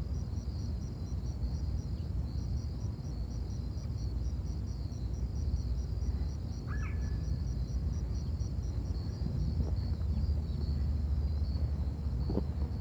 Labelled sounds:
Elegant Quail (Callipepla douglasii)
- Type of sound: call